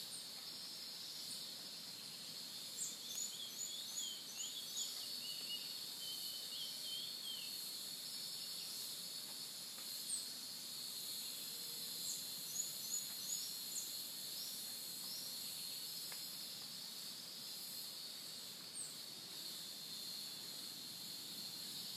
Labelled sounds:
Chestnut-bellied Seed Finch (Sporophila angolensis)
- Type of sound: song